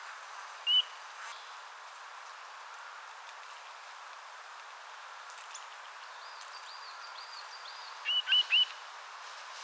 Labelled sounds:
Eurasian Nuthatch (Sitta europaea)
- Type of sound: call
- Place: Baikal Ringing Station, Tankhoy, Irkutsk, Russian Federation
- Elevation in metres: 440
- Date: 2018-05-30 15:25